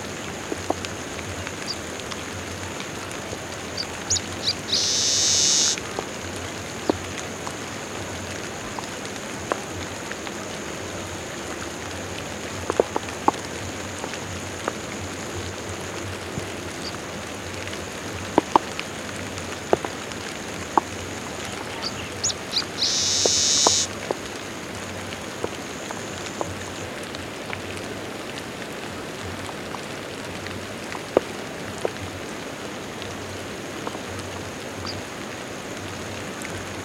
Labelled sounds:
Red-breasted Blackbird (Leistes militaris)
- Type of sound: song